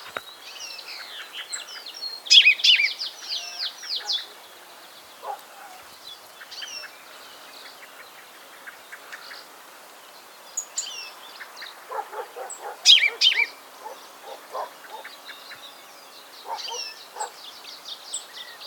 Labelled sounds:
Common Chaffinch (Fringilla coelebs)
- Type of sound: call